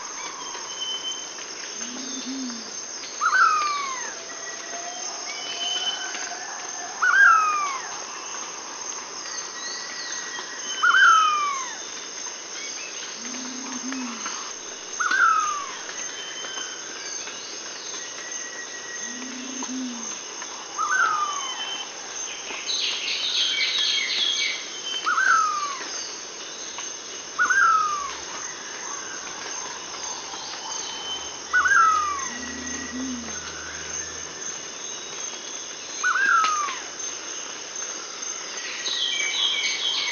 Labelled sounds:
Blue-headed Pitta (Hydrornis baudii)
- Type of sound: song